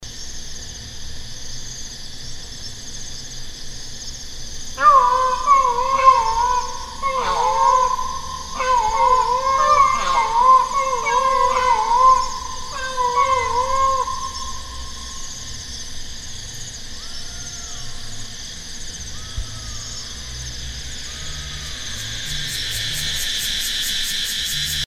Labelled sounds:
Green Peafowl (Pavo muticus)
- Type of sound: call
- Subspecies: imperator
- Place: Seima Biodiversity Conservation Area forest clearing along road (Km157), Cambodia
- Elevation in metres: 250
- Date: 2012-03-18 19:10
- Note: Two (or more?) birds on this cut and another bird(s) can be heard answering in the distance just before the insects at the end drown out the sound. Calling from roost site (c Km157 along road) every 5 or so minutes after dark. Same bird (or at least same position as) as XC100436 & XC100439